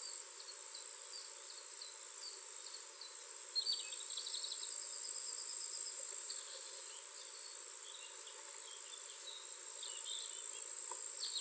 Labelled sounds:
European Robin (Erithacus rubecula)
- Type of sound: song